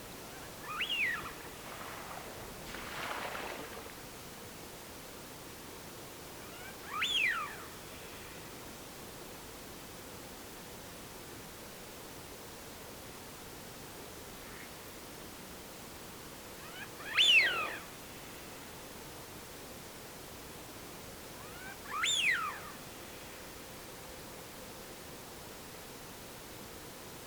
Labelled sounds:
Eurasian Wigeon (Mareca penelope)
- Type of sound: song